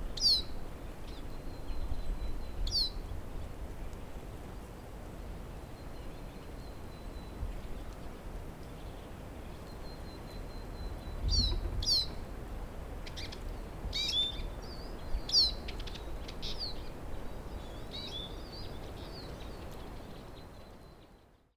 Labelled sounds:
Eurasian Siskin (Spinus spinus)